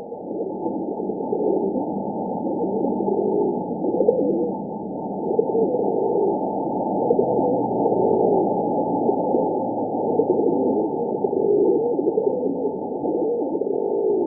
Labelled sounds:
Rock Dove (Columba livia)
- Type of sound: call